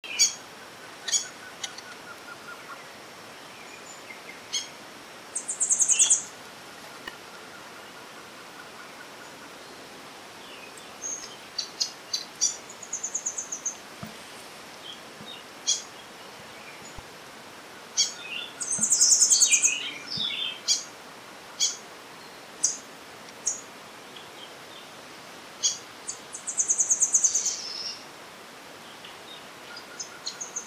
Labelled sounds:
Guira Tanager (Hemithraupis guira)
- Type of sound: song
- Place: Santa Rita do Novo Destino, Goiás, Chácara Jayrson, Brazil
- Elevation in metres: 500
- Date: 2018-11-15 6:24